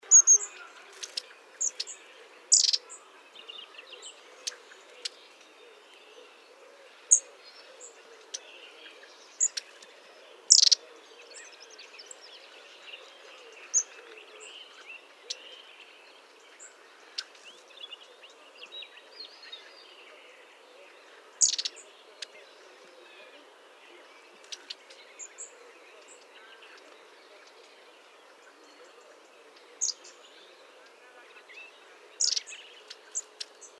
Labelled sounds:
Long-tailed Tit (Aegithalos caudatus)
- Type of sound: call
- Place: Can Jorba_PN Montserrat, Catalunya, Spain
- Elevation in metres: 500
- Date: 2014-02-23 10:16